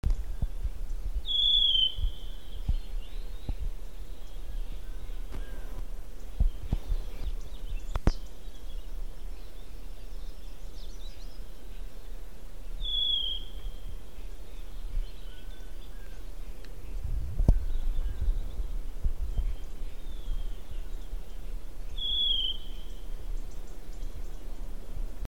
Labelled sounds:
Plumbeous-backed Thrush (Turdus reevei)
- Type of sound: call
- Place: Quebrada Shambo, Zona Reservada Laquipampa, Ferrenafe, Lambayeque, Peru
- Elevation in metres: 1400
- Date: 2006-02-16